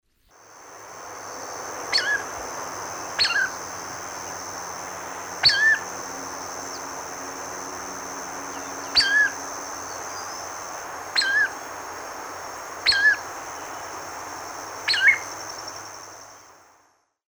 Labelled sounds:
Groove-billed Ani (Crotophaga sulcirostris)
- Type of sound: call
- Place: El Oro: upper Buenaventura reserve, Ecuador
- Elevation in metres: 900
- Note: Moore et al. 2013: Bird Sounds of Ecuador DVD, as Smooth-billed Ani cut 12. Single bird